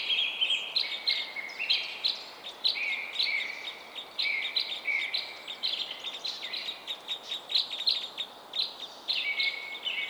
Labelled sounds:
Red Crossbill (Loxia curvirostra)
- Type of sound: flight call